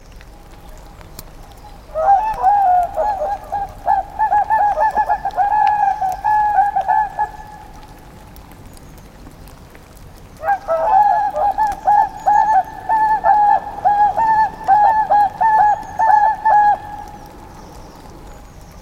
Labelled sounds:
Whooper Swan (Cygnus cygnus)
- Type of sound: call
- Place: Kassinsaari, Putkilahti, Jyväskylä, Finland
- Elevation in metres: 80
- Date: 2009-04-20 06:00